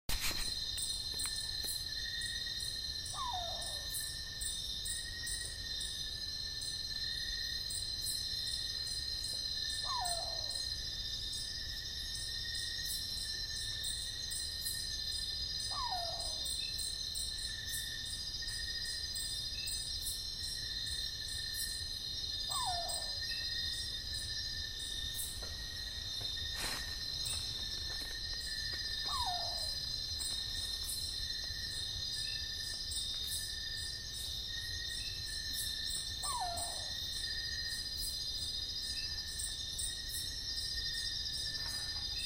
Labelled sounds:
Philippine Frogmouth (Batrachostomus septimus)
- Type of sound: call
- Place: Pili, Camarines Sur, Bicol, Philippines
- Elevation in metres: 550
- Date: 2019-02-23 22:30